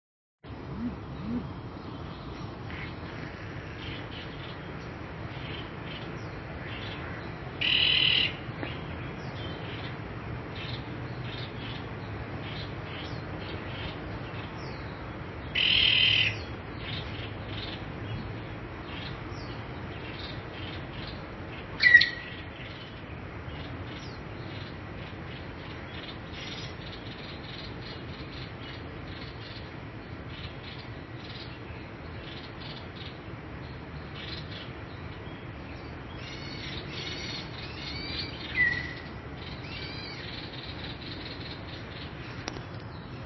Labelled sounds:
Grey Treepie (Dendrocitta formosae)
- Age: adult
- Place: Da’an District (near Taipei), Taipei City, Taiwan
- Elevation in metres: 10
- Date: 2022-03-30 17:00